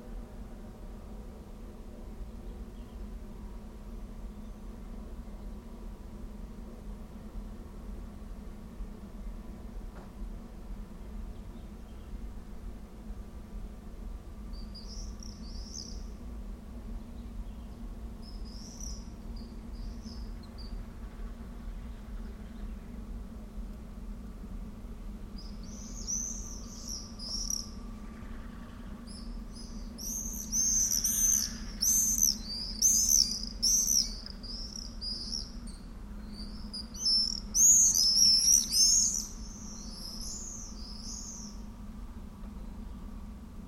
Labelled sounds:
Common Swift (Apus apus)
- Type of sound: song